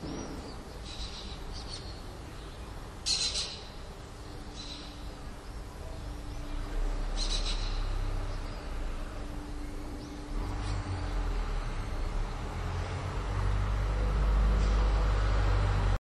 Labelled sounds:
Lesser Kestrel (Falco naumanni)
- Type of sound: flight call